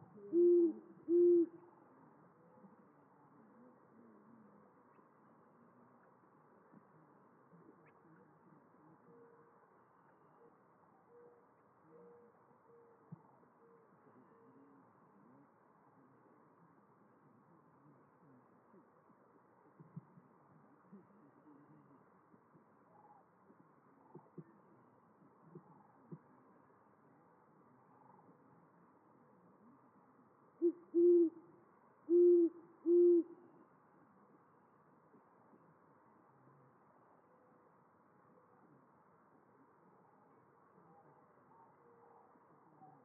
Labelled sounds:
Great Horned Owl (Bubo virginianus)